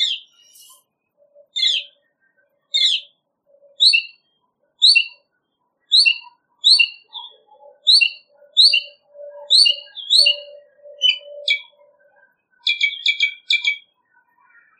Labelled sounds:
Northern Mockingbird (Mimus polyglottos)
- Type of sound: call